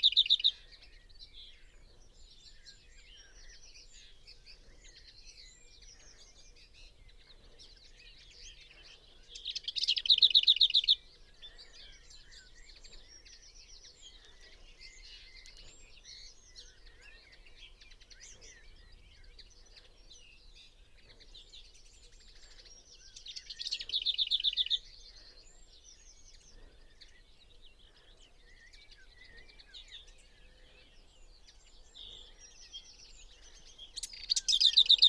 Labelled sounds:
Lesser Whitethroat (Curruca curruca)
- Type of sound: song